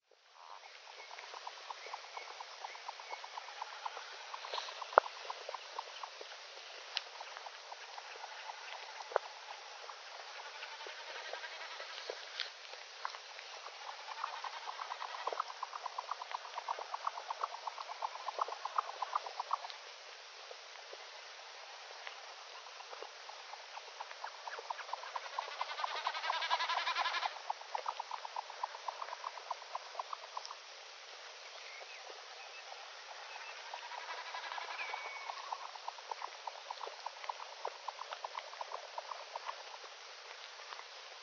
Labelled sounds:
Jack Snipe (Lymnocryptes minimus)
- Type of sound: song
- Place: Soomaa National Park, Tori Parish, Pärnu maakond, Estonia
- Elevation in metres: 30
- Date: 2015-04-28 22:00
- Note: It concerns the sound that looks a bit similar to red-necked nightjar, but I am not sure whether it's a bird or something else. The intervals between the vocalizations are shortened. Habitat: moistly meadows and forrest